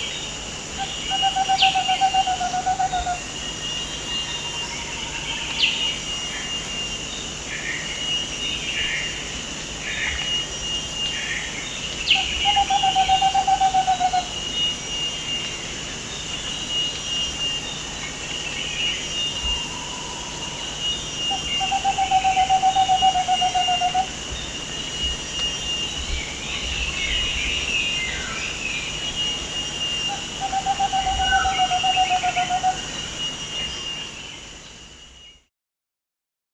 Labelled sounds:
Grey-hooded Babbler (Cyanoderma bicolor)
- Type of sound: song